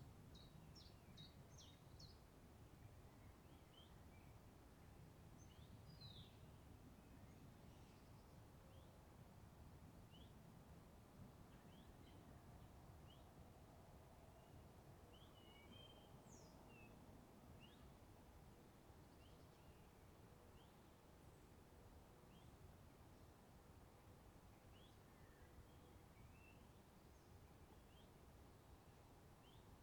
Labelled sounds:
Common Chiffchaff (Phylloscopus collybita)